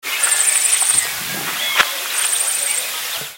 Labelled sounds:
Yellow-faced Grassquit (Tiaris olivaceus)
- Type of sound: song
- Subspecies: pusillus
- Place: Yucatan, Uxmal Ruins, Mexico
- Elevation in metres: 50
- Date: 2009-06-08 11:00